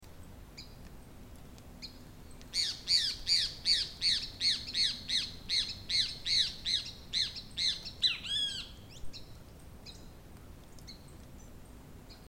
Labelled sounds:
Great Kiskadee (Pitangus sulphuratus)
- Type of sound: call, song
- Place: Distrito Marechal Borman, Chapecó, Santa Catarina, Brazil
- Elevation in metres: 662
- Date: 2009-10-02